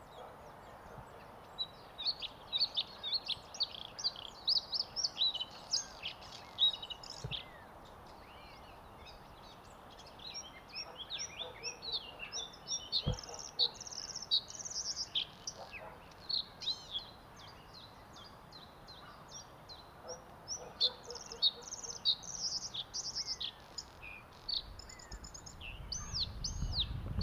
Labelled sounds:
Bluethroat (Luscinia svecica)
- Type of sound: song